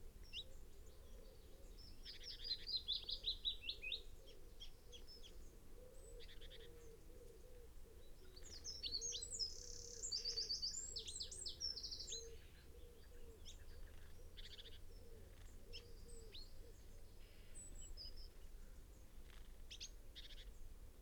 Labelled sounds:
Willow Warbler (Phylloscopus trochilus)
- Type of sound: call, song
- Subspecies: trochilus
- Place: Ryedale District (near West Lutton), North Yorkshire, England, United Kingdom
- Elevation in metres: 100
- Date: 2019-08-03 07:30